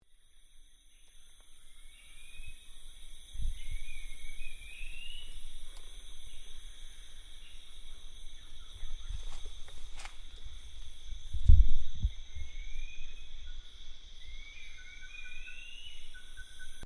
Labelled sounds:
Fraser's Rufous Thrush (Stizorhina fraseri)
- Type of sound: song
- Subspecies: rubicunda
- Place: Site S8, Wele-Nzas, Equatorial Guinea
- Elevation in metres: 550
- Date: 2014-12-17 10:00
- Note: Calling in mature secondary forest adjacent to an abandoned farm